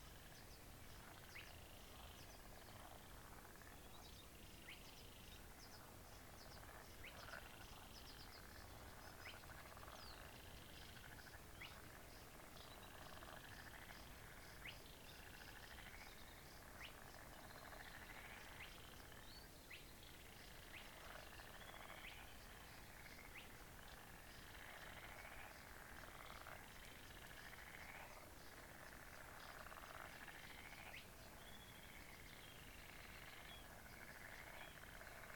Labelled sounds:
Baillon's Crake (Zapornia pusilla)
- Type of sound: song